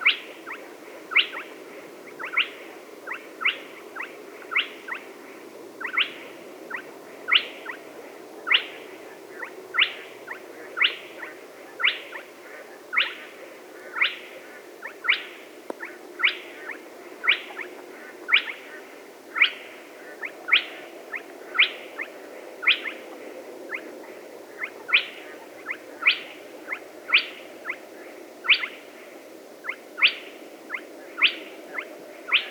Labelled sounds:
Spotted Crake (Porzana porzana)
- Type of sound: song